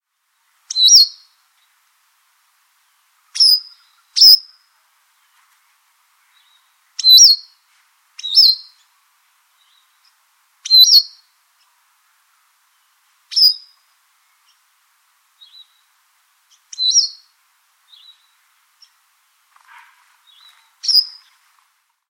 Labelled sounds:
Cape Wagtail (Motacilla capensis)
- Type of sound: call
- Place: Port Alfred, Eastern Cape, South Africa
- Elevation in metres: 0
- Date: 2017-05-18 15:14
- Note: Two birds (only one calling) walking around on a garden lawn